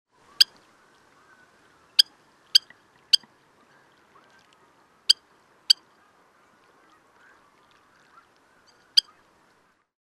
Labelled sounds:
Spur-winged Lapwing (Vanellus spinosus)
- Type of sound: call
- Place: Gefersa reservoir, Addis Ababa, Ethiopia
- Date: 2015-11-29 16:00